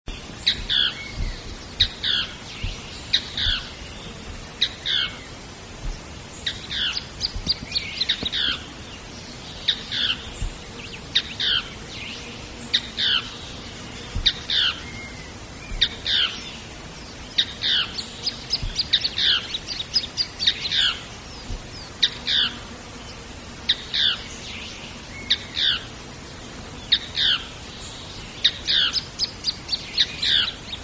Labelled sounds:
White-browed Tapaculo (Scytalopus superciliaris)
- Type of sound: song
- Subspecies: ambatensis
- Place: Catamarca: 680 m SSW La Silleta, Argentina
- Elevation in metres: 2100
- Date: 2022-11-26 06:57